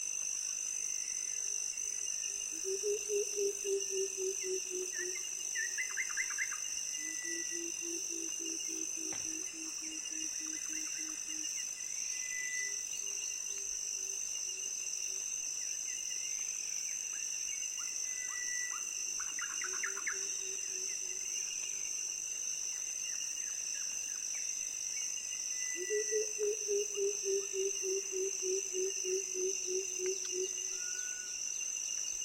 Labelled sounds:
Black-throated Coucal (Centropus leucogaster)
- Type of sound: song
- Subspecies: leucogaster
- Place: Parc National de la Forêt de Taï, Ivory Coast
- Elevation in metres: 130
- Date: 2017-01-16 06:30
- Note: Duo